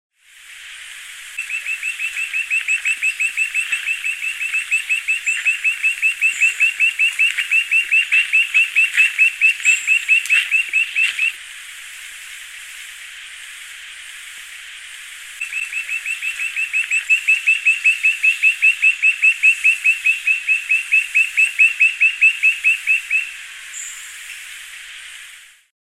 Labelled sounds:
Guianan Puffbird (Notharchus macrorhynchos)
- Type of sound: song
- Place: Rio Grande area, Bolivar 100 -, Venezuela
- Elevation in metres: 400
- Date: 1994-06-30 10:00